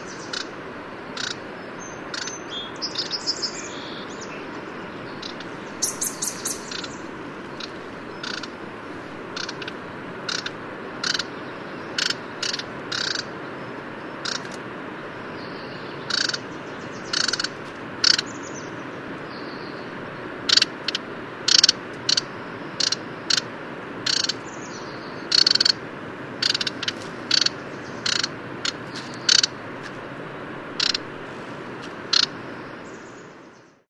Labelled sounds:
Wrentit (Chamaea fasciata)
- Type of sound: call